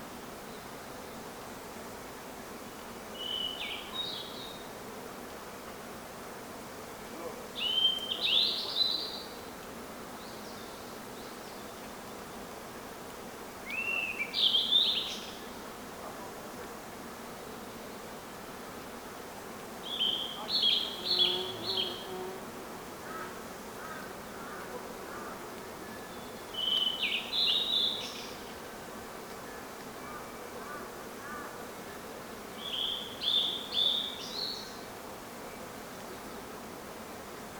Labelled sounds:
Yellow-rumped Flycatcher (Ficedula zanthopygia)
- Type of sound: song